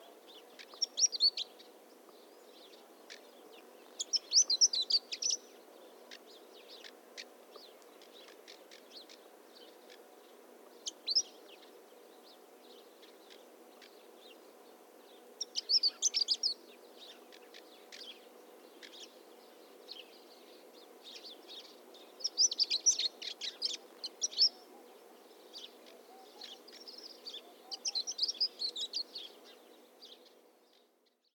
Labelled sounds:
Plain Leaf Warbler (Phylloscopus neglectus)
- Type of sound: song
- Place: Ash Sharqiyah North Governorate, Oman
- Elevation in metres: 260
- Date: 2021-11-16 07:30